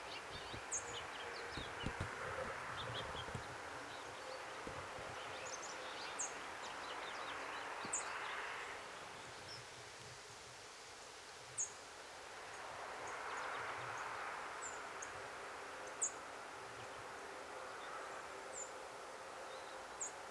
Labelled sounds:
American Tree Sparrow (Spizelloides arborea)
- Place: Hyland-Bush-Anderson Lakes Park Reserve (near Bloomington), Hennepin County, Minnesota, United States
- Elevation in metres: 260
- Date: 2022-10-25 10:00